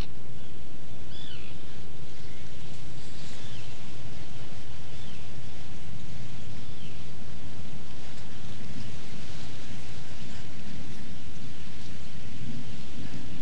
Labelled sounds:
Common Tern (Sterna hirundo)
- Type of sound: nocturnal flight call